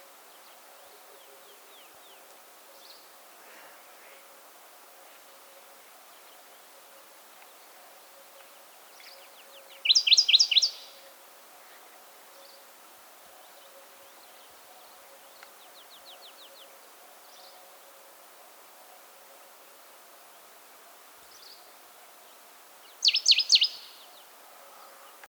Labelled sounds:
Dusky Warbler (Phylloscopus fuscatus)
- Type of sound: song